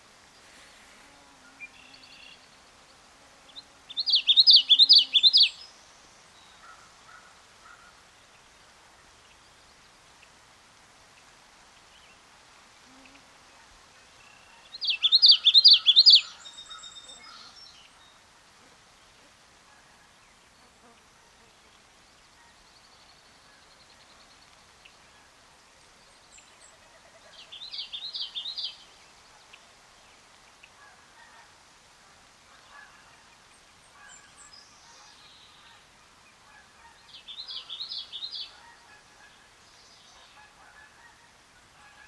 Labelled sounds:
Common Yellowthroat (Geothlypis trichas)
- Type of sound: song